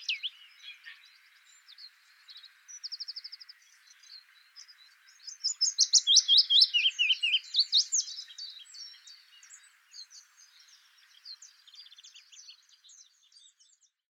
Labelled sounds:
Willow Warbler (Phylloscopus trochilus)
- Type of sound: song